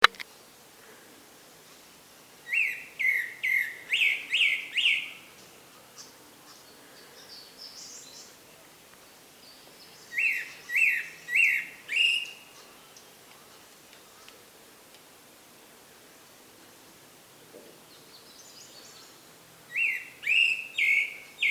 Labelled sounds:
Comoros Thrush (Turdus bewsheri)
- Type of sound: song
- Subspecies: bewsheri
- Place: Moya, Comoros
- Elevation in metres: 420
- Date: 2017-10-04 07:30